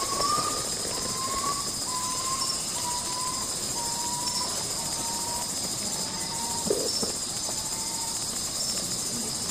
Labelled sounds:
Solomons Frogmouth (Rigidipenna inexpectata)
- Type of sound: call
- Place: Tiratonga village, Isabel Province, Solomon Islands
- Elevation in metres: 500
- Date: 2015-05-23 21:30
- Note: One of the great prizes from Tirotonga, apparently the first night we were there one came in by one of the village houses but no-one wanted to disturb us! Anyway, next evening we waited for the heavy rain to stop, and went down to the site about 2100. Here I got distracted by frogs calling in response to the guide boys whistling, but eventually we did hear a response and the bird came gradually closer, enabling me to get tape of both the whistled call and the longer call series. Interestingly, the local boys did not want me to play tape, they were adamant the constant whistling would work, and the bird certainly came close several times but stayed out of view. Around 2300 after 2 hours of continually whistling for the bird, I declared enough and we started off up the track, only to get called back as the Frogmouth had now come into the mango tree right at the edge! The local lad Casper kept up his single whistle for about 90 minutes before we got any response,and eventually his single whistled call got various response including this series. We saw the bird not long after an epic duel! No actual playback used No imitated whistles here, just the series of 8 descending notes